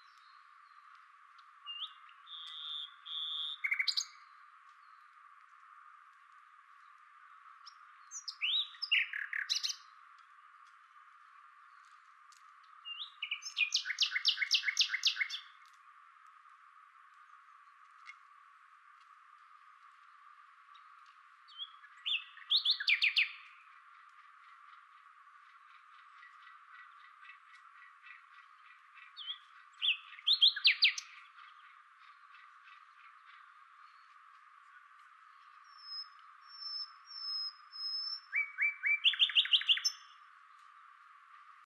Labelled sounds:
Common Nightingale (Luscinia megarhynchos)
- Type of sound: song